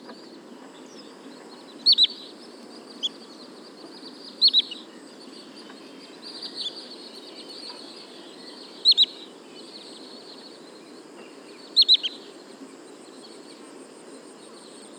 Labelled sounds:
Wood Sandpiper (Tringa glareola)
- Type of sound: alarm call
- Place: Long Valley, China
- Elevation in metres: 5
- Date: 2020-10-12 08:00
- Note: Single bird remaining on the ground after the flock it was with had been flushed